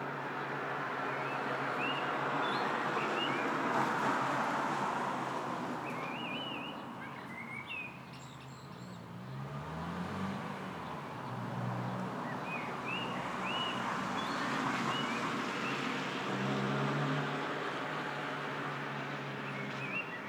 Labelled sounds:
Common Blackbird (Turdus merula)
- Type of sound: song